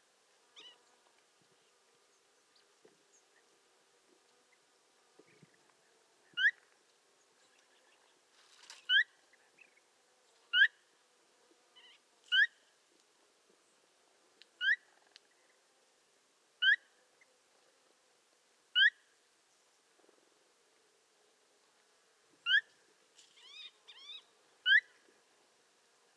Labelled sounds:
Phainopepla (Phainopepla nitens)
- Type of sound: call